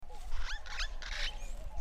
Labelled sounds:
Long-tailed Glossy Starling (Lamprotornis caudatus)
- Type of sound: call
- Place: Niwadji, Extreme North, Cameroon
- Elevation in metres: 300
- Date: 1997-11-20 06:00